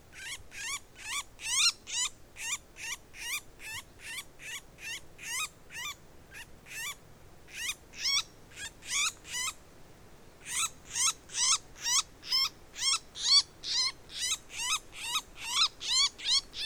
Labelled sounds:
Red-backed Shrike (Lanius collurio)
- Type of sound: call